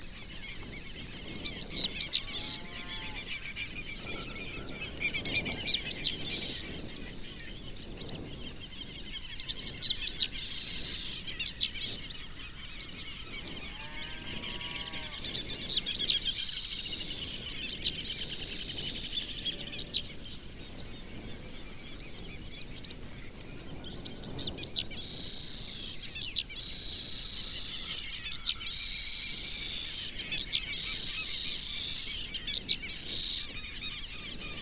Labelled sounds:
Correndera Pipit (Anthus correndera)
- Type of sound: song
- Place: Mostardas area, Rio Grande do Sul, Brazil
- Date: 2005-08-03 07:00
- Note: ID certainty 100%. (Archiv. tape 379 side B track 15 seq. B)